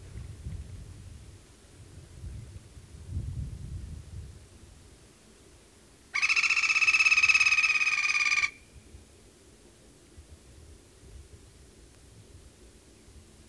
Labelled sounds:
Andean Flicker (Colaptes rupicola)